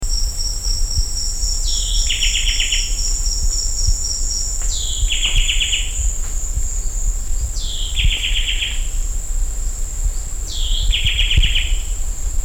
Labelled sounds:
White-breasted Wood Wren (Henicorhina leucosticta)
- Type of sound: long song
- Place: Shiripuno Amazon Lodge, Huaorani reserve, border of Orellana and Pastaza, Ecuador
- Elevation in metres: 300
- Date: 2005-05-21 12:00